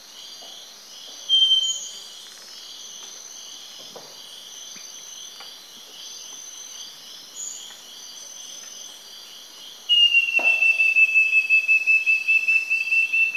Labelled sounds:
Wing-banded Wren (Microcerculus bambla)
- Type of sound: song